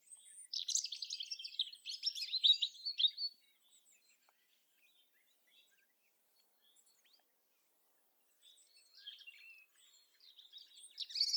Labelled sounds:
European Robin (Erithacus rubecula)
- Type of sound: song